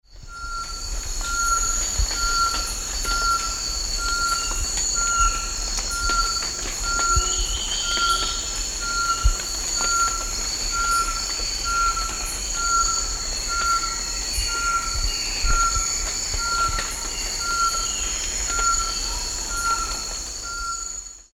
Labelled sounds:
Tawny-faced Quail (Rhynchortyx cinctus)
- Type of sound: song
- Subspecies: australis
- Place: Esmeraldas: Playa de Oro, village and vicinity, Río Santiago, Ecuador
- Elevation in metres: 150
- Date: 1997-09-13